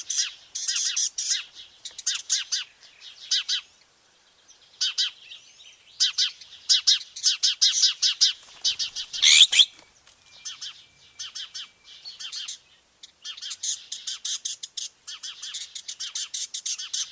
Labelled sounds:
House Sparrow (Passer domesticus)